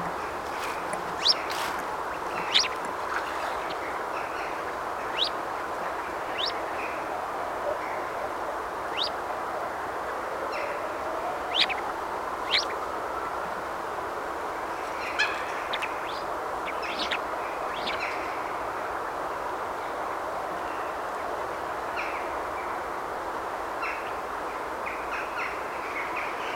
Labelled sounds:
Mandarin Duck (Aix galericulata)
- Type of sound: song